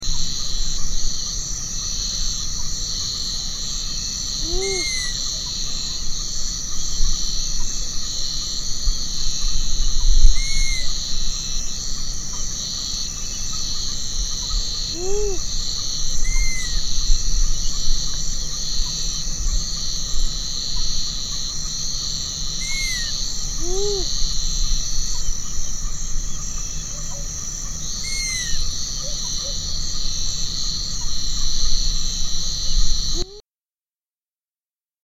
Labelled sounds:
Striped Owl (Asio clamator)
- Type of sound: call, song
- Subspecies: forbesi
- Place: PM Mexico Minatitlan, refineria de SAnta Alejandrina, Veracruz, Mexico
- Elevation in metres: 10
- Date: 2012-04-05 22:00